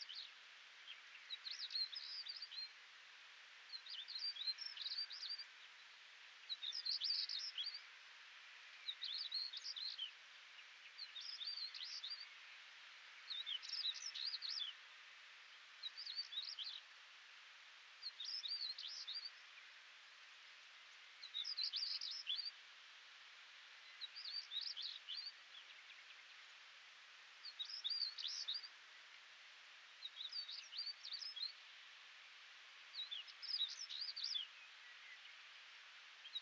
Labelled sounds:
European Stonechat (Saxicola rubicola)
- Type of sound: song